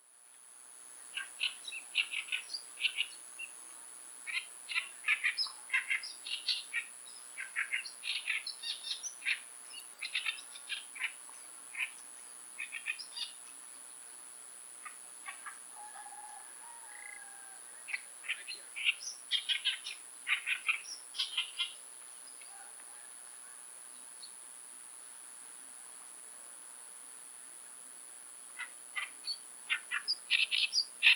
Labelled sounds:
Oriental Reed Warbler (Acrocephalus orientalis)
- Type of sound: song
- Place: Don Nokhoum, Vientiane Prefecture, Laos
- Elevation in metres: 170
- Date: 2023-03-22 07:30